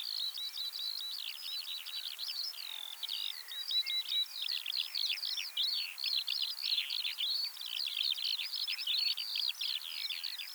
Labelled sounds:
Eurasian Skylark (Alauda arvensis)
- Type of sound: song